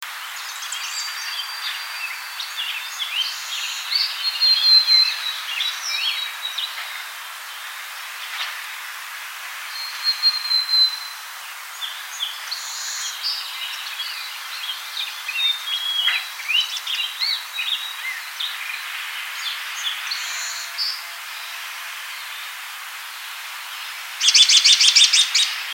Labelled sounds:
Black-capped Chickadee (Poecile atricapillus)
- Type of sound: aberrant, song
- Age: adult
- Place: 2310 North Wygant Street, North Portland, Multnomah County, Oregon, United States
- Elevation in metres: 60
- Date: 2020-05-03 08:45
- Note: Aberrant song type for the Willamette Valley with normal song type for Willamette Valley